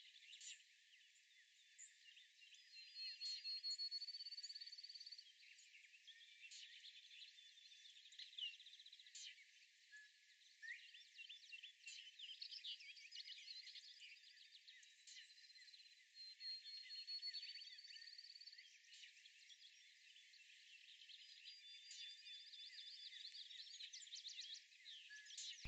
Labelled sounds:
Yellow-breasted Chat (Icteria virens)
- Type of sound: call
- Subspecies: virens
- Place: Bacon Township (near Schell City), Vernon County, Missouri, United States
- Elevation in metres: 220
- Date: 2020-05-17 07:30